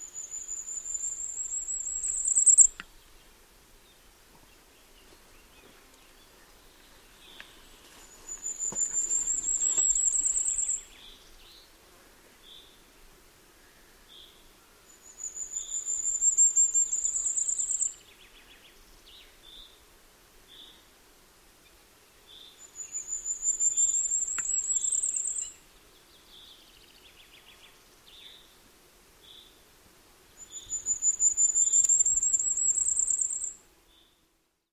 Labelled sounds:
Common Firecrest (Regulus ignicapilla)
- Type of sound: song